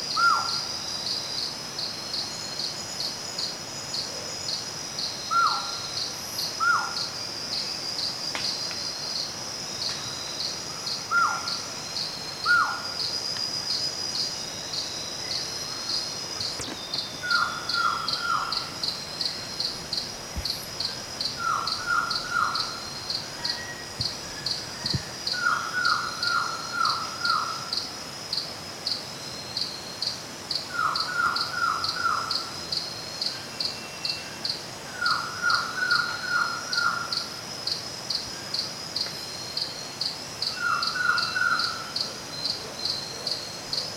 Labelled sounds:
Makira Honeyeater (Meliarchus sclateri)
- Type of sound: call